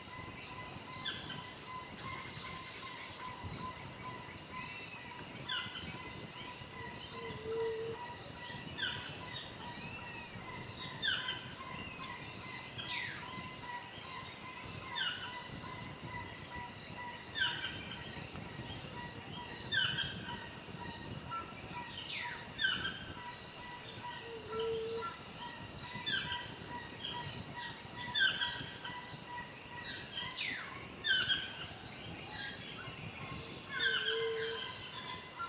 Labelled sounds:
Crested Guan (Penelope purpurascens)
- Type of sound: call
- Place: Bahía Drake, Puntarenas, Costa Rica
- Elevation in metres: 40
- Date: 2020-01-24 07:30
- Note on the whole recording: loud "keow!" that repeats several times in foreground is a mystery to me